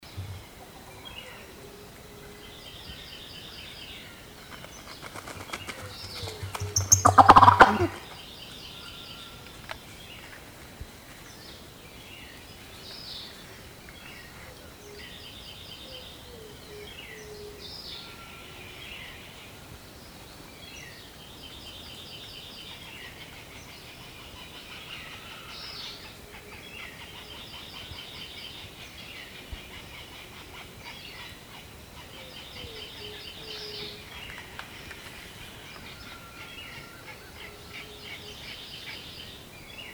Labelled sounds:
Ocellated Turkey (Meleagris ocellata)
- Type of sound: song
- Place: Calakmul, Campeche, Mexico
- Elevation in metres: 240
- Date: 2018-05-11 09:00